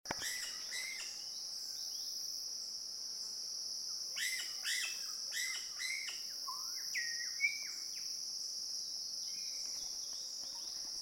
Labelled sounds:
Banggai Crow (Corvus unicolor)
- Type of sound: call
- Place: West Peleng, Banggai Islands, off Sulawesi, Indonesia
- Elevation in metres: 850
- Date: 2009-04-04